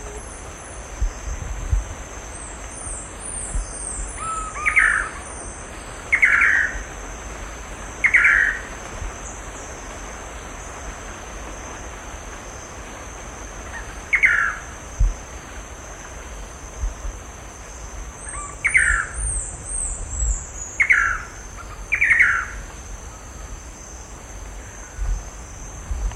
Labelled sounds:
Blue-backed Manakin (Chiroxiphia pareola)
- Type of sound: song